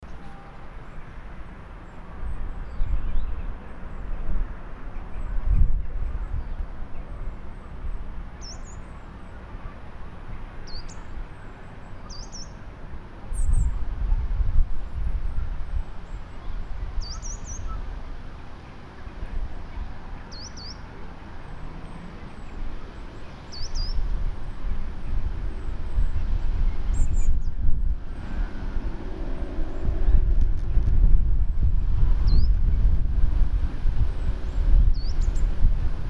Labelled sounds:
Coal Tit (Periparus ater)
- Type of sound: call
- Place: Olsztyn, Olsztyn, Warmińsko-Mazurskie, Poland
- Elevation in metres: 130
- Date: 2020-09-23 11:00